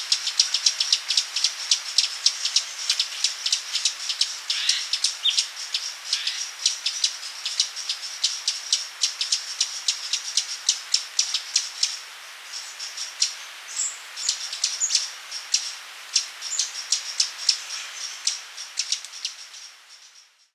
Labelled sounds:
Plain Flowerpecker (Dicaeum minullum)
- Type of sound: alarm call